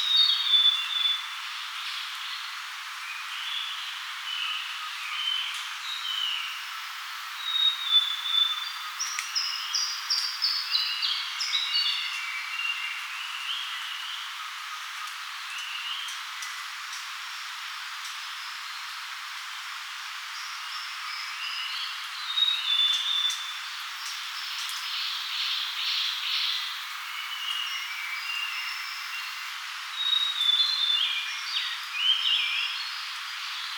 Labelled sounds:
Swynnerton's Robin (Swynnertonia swynnertoni)